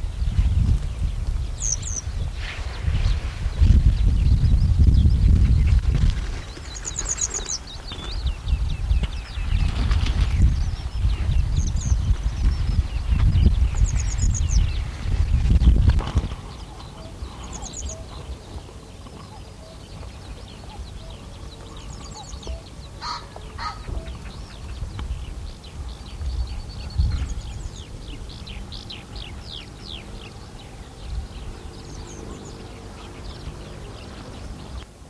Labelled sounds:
Eastern Yellow Wagtail (Motacilla tschutschensis)
- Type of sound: song